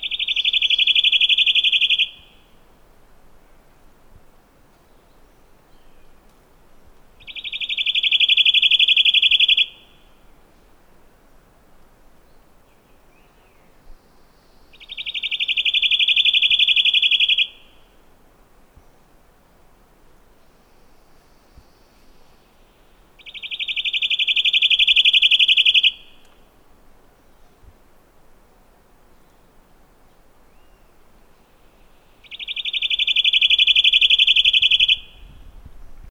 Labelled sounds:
Evergreen Forest Warbler (Bradypterus lopezi)
- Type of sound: song